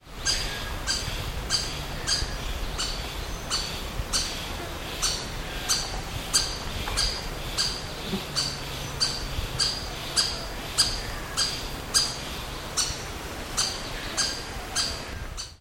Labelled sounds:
Paradise Jacamar (Galbula dea)
- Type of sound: song
- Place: Rio Grande forest reserve, Bolívar, Venezuela
- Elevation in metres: 160
- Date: 2008-01-15 10:00